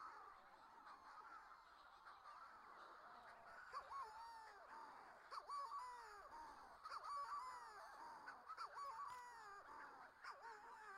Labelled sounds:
Manx Shearwater (Puffinus puffinus)
- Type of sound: call